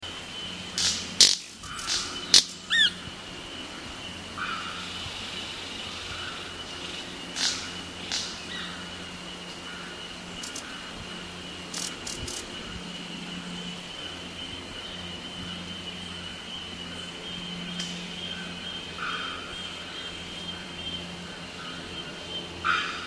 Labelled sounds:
White-bearded Manakin (Manacus manacus)
- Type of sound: call
- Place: Asa Wright Nature Center, Trinidad & Tobago
- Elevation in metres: 500
- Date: 2008-07-25 15:00
- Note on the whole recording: Calls and wing snaps from a lekking bird